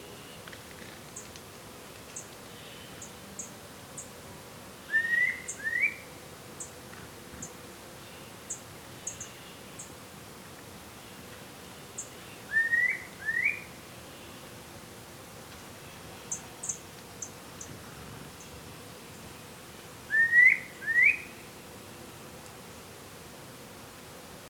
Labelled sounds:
Santa Marta Antpitta (Grallaria bangsi)
- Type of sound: song